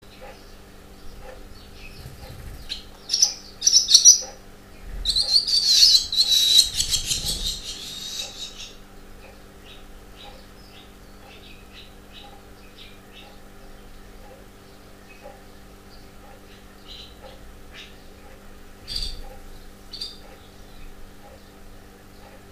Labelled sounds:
Barn Swallow (Hirundo rustica)
- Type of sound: call, flight call, song
- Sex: female, male
- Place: chiclana, cádiz, andalucía, Spain
- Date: 2017-03-20